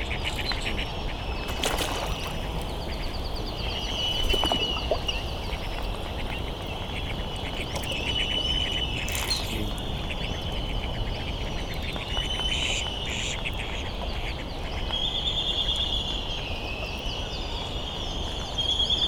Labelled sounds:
Laysan Duck (Anas laysanensis)
- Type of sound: call